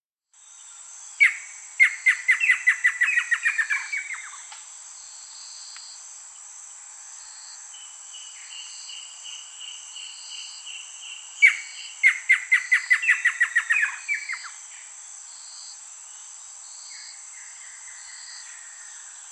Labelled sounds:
White-lined Antbird (Myrmoborus lophotes)
- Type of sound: song
- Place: Amazon Manu Lodge, Madre de Dios, Peru
- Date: 2009-07-23 09:00
- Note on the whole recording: ID certainty 100%. (Archiv. tape 543 side A track 145 seq. A)